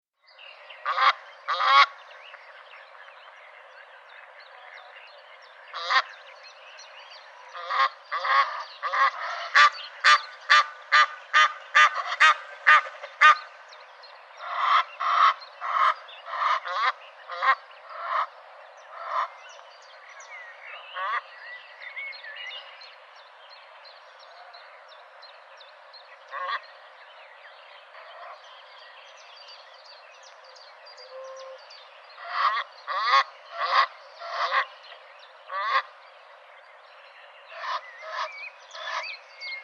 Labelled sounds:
Egyptian Goose (Alopochen aegyptiaca)
- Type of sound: call
- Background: (Achtergrond: Tjiftjaf)
- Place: Woumen, West-Vlaanderen, Belgium
- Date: 2007-04-29 11:00
- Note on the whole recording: A couple, both birds vocalizing